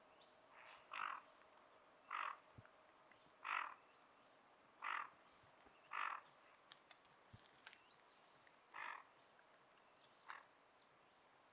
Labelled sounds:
Eurasian Wigeon (Mareca penelope)
- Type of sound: alarm call
- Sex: female
- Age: adult
- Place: Kuusamo, Koillismaa, North Ostrobothnia, Finland
- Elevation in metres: 260
- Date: 2023-06-28 21:00